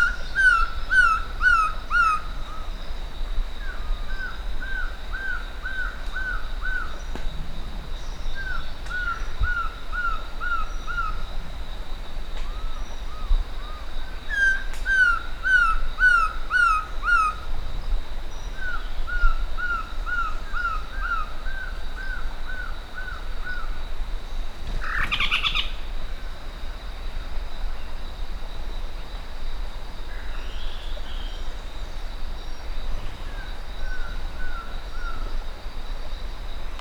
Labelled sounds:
Black-throated Trogon (Trogon rufus)